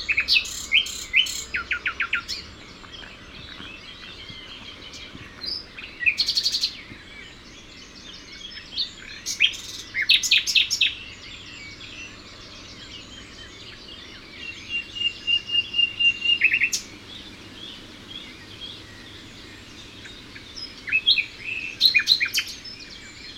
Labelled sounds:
Common Nightingale (Luscinia megarhynchos)
- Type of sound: song